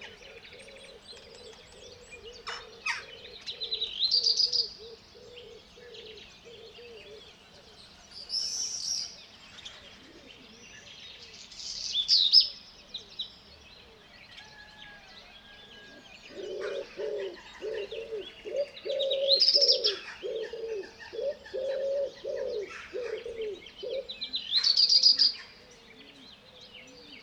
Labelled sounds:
Black Redstart (Phoenicurus ochruros)
- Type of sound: song